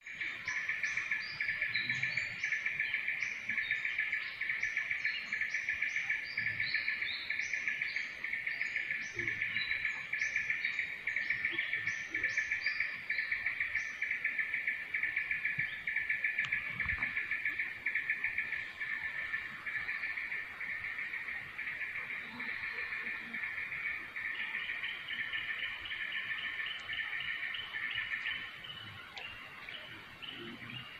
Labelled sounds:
Moustached Tinkerbird (Pogoniulus leucomystax)
- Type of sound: call
- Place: Magamba, west usambara, Tanzania
- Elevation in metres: 1700
- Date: 2022-09-22 9:22